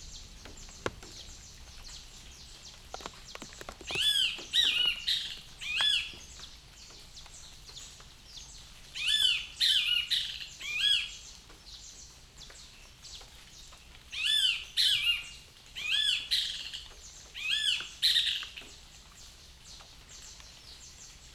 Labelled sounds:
Great Kiskadee (Pitangus sulphuratus)
- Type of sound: song